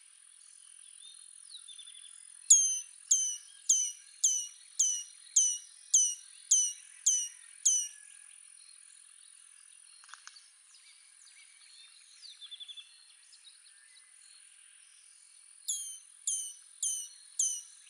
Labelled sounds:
Violet-crowned Hummingbird (Leucolia violiceps)
- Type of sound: song